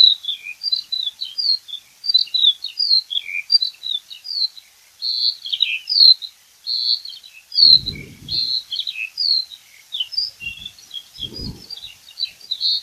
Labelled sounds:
Eurasian Skylark (Alauda arvensis)
- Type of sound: song